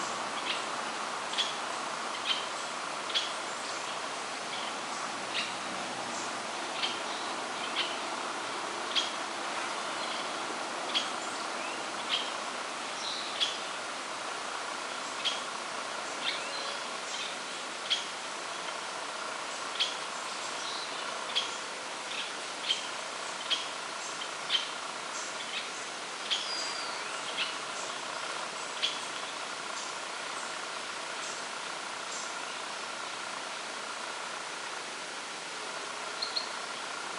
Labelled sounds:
Ochre-bellied Flycatcher (Mionectes oleagineus)
- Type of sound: call